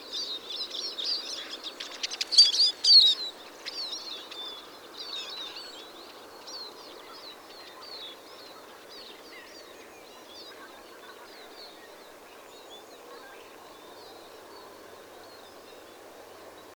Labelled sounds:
Eurasian Siskin (Spinus spinus)
- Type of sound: call, flight call
- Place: Flachwasser Mannhausen, Sachsen-Anhalt, Germany
- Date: 2017-02-19